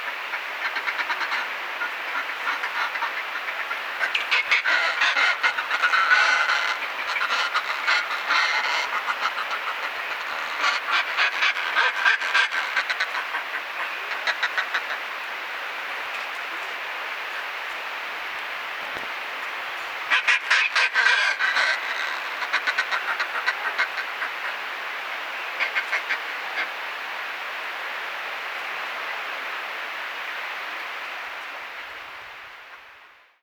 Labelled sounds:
Northern Fulmar (Fulmarus glacialis)
- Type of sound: call